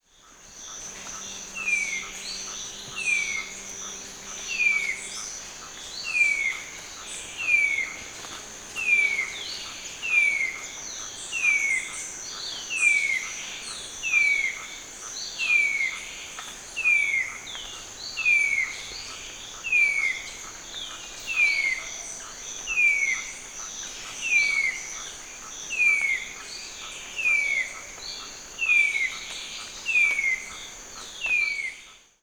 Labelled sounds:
Slaty-capped Shrike-Vireo (Vireolanius leucotis)
- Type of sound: song
- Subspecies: leucotis
- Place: Arutam community, Ecuador
- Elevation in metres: 950
- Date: 2015-02-12 09:30
- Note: Many thanks to Dan Lane for the identification! In the canopy. Sennheiser ME66 + K6 + FEL 3.5 MX + Sony PCM-M10; fade in/out with Audacity